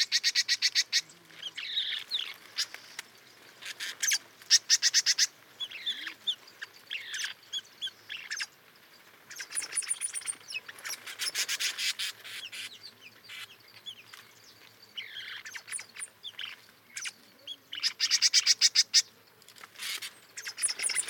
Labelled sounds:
Sakalava Weaver (Ploceus sakalava)
- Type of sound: call